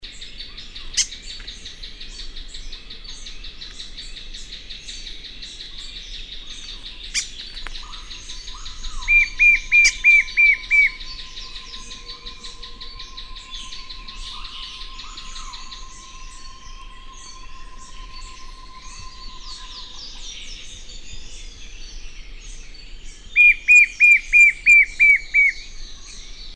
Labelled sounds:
Buff-browed Foliage-gleaner (Syndactyla rufosuperciliata)
- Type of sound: call
- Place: Intervales State Park. Bocanha and Lageado, Brazil
- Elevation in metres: 900
- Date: 2003-10-09 05:41
- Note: montane secondary growth - the three calls at the beginning - the same as mystery XC332379